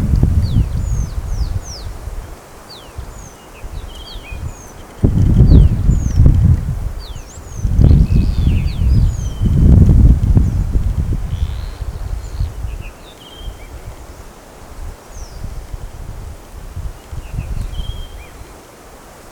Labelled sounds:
Chinese Penduline Tit (Remiz consobrinus)